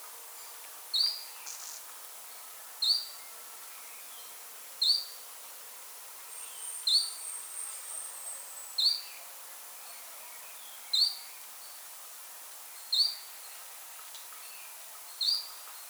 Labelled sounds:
Painted Manakin (Machaeropterus eckelberryi)
- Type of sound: song